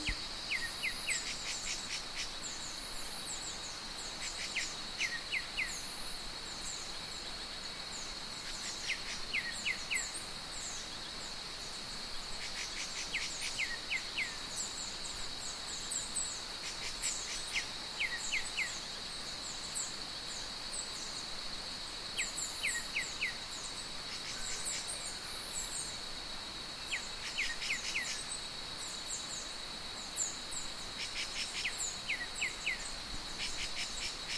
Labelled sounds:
White-winged Becard (Pachyramphus polychopterus)
- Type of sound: song
- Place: Rio Bonito de Baixo - Nova Friburgo - RJ, Brazil
- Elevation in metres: 850
- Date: 2016-02-10 06:15